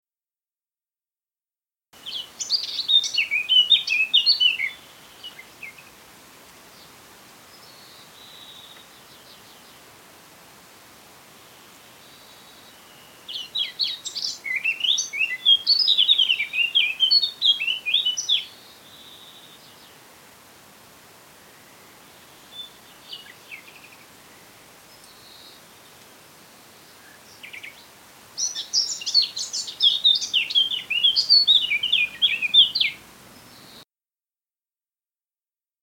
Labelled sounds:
Eurasian Blackcap (Sylvia atricapilla)
- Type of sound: song
- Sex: male
- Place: Almargem (near Tavira), Tavira, Faro, Portugal
- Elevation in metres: 10
- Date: 2018-06-08 20:48